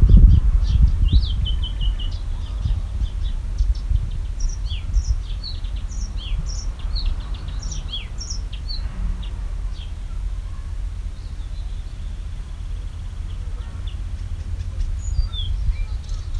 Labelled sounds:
Blyth's Reed Warbler (Acrocephalus dumetorum)
- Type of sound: song